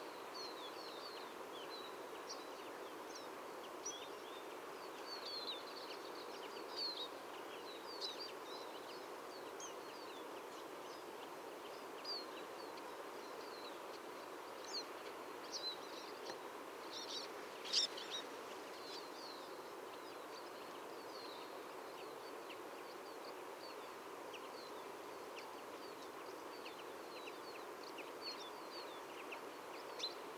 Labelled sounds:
Eurasian Siskin (Spinus spinus)